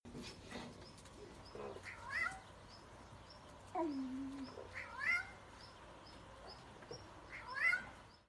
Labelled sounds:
Eurasian Jay (Garrulus glandarius)
- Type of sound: imitation
- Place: Gmina Rydzyna (near Rydzyna), leszczyński, Wielkopolskie, Poland
- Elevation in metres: 90
- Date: 2020-05-29 18:50
- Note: Comments: Bird mimicking cat voice. The real cat was located on the balcony, near the trees from which the jay was calling. The cat was silent during the recording. The same individual in XC585279 and in XC585280. Recording modifications: No edits. Audio extracted from video. Modified using Audacity. Recorded with a smartphone by Sebastian Nowak (he allowed me to upload the recording on xeno canto)